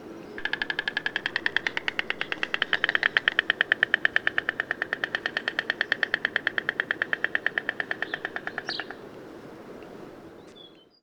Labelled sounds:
White Stork (Ciconia ciconia)
- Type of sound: bill clapping
- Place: East Monroy, Extremadura, Spain
- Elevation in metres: 420
- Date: 2013-04-02 16:27